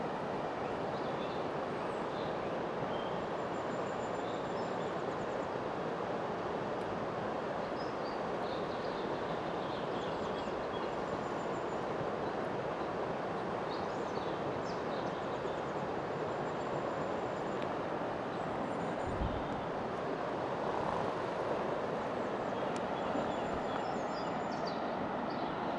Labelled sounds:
Common Firecrest (Regulus ignicapilla)
- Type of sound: call, song
- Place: Myslivka, Dolyns'kyi district, Ivano-Frankivsk Oblast, Ukraine
- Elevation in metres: 750
- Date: 2023-04-29 10:00